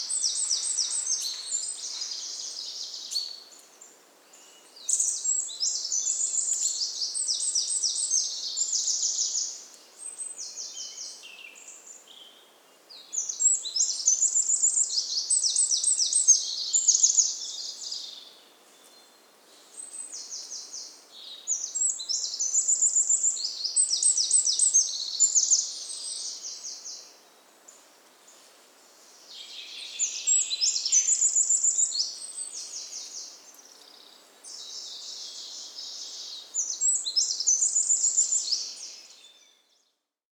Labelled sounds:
Eurasian Wren (Troglodytes troglodytes)
- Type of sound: song